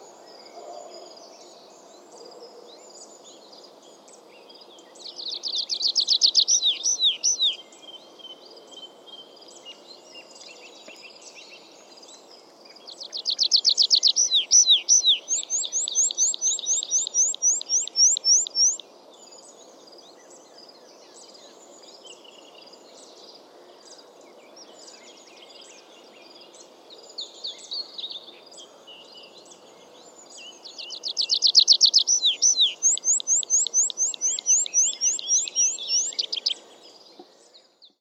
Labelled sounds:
Tree Pipit (Anthus trivialis)
- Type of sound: song